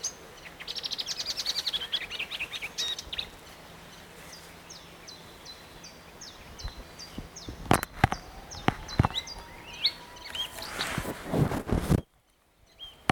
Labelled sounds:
Marsh Warbler (Acrocephalus palustris)
- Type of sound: song